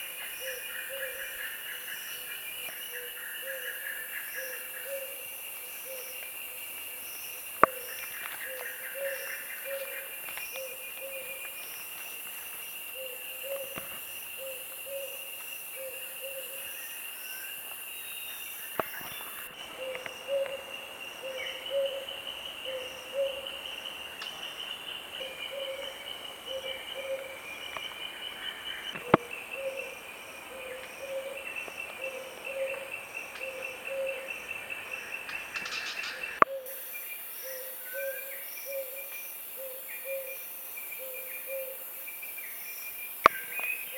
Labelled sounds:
Narina Trogon (Apaloderma narina)
- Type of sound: call